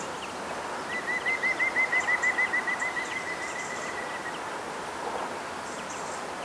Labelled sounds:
Iberian Green Woodpecker (Picus sharpei)
- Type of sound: song
- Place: Ribeira da Assêca - Ponte São Domingos, Tavira, Faro, Portugal
- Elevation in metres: 10
- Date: 2022-02-26 12:03